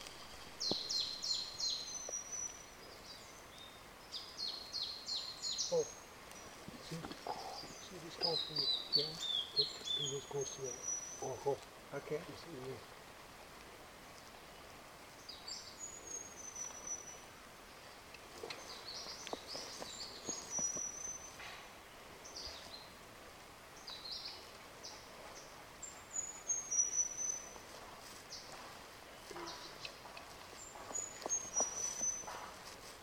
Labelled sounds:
Slaty-headed Longbill (Toxorhamphus poliopterus)
- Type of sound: alarm call
- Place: Rondon Ridge, Mount Hagen, Dei District, Western Highlands Province, Papua New Guinea
- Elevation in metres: 1600
- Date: 2018-07-22 10:00
- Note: Single track recording only